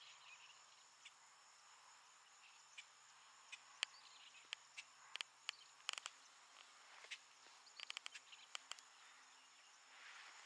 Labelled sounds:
Great-tailed Grackle (Quiscalus mexicanus)
- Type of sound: flight call
- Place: Barcelona de Indios, Bolívar, Colombia
- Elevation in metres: 2
- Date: 2016-12-05 06:20